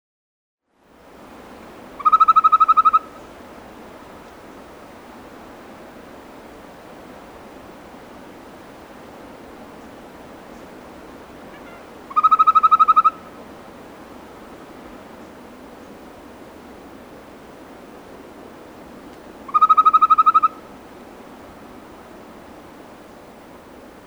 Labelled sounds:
Slender-billed Scimitar Babbler (Pomatorhinus superciliaris)
- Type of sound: call, duet, song
- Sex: female, male
- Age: adult
- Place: Dhap Kharka camp, Sankhuwasabha (near Yaphu), Koshi, Eastern Development Region, Nepal
- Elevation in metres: 2700
- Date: 1990-03-30 08:00
- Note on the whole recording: Birds were seen feeding low in bamboo with traces of snow still visible. Reaction to playback prompted the duet as they circled me. Cuts 1&2 are natural. This is the first in a series of recordings that I will upload from an expedition to survey birds in the buffer zone of the proposed Makalu-Barun NP in 1990. Details are published in number 8, Feb. 1993 edition of Forktail, Journal of the Oriental Bird Club. This recording was originally published in edited form on a cassette, Birdsongs of Nepal and, later, a CD, Birdsongs of the Himalayas. This is the full recording from my original field cassette